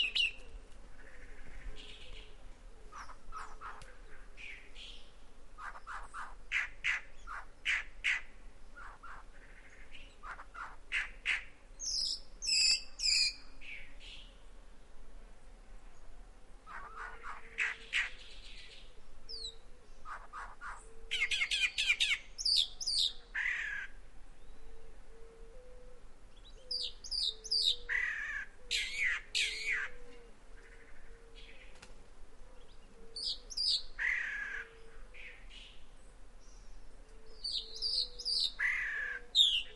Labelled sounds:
Long-tailed Mockingbird (Mimus longicaudatus)
- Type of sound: song